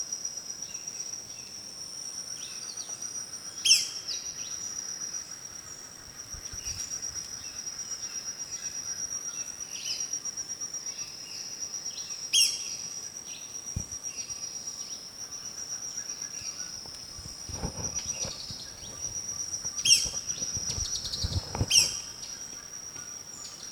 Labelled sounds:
Bristle-nosed Barbet (Gymnobucco peli)
- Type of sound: call
- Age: adult
- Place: Djomo, Bayanga, Sangha-Mbare, Central African Republic
- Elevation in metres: 380
- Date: 2021-02-21 08:30